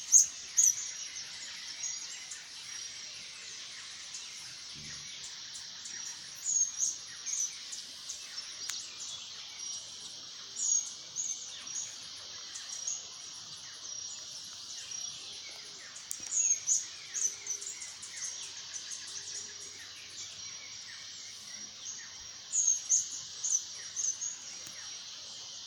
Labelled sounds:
Rufous-tailed Hummingbird (Amazilia tzacatl)
- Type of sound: song